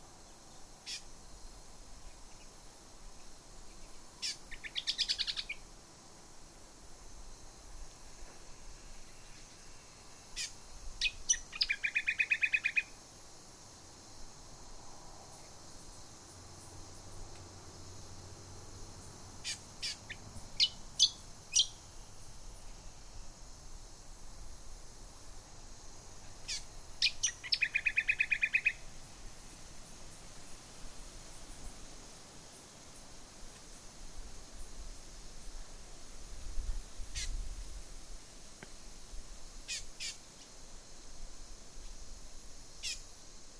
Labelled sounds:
Brown Honeyeater (Lichmera indistincta)
- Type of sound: song